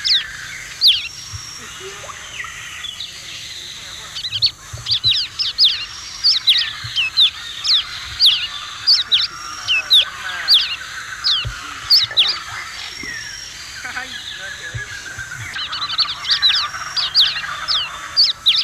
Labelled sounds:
Chestnut-bellied Seedeater (Sporophila castaneiventris)
- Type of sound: call